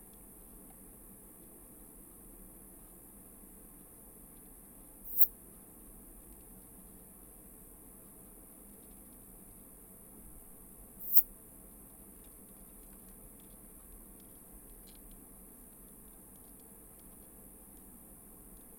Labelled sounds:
Poecilimon affinis
- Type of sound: calling song
- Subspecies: ruenensis
- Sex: male
- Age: adult
- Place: Osogovska Planina Mts: Beg Bounar under Choveka peak, Bulgaria
- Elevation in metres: 1840
- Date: 2008-07-07 21:20
- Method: studio recording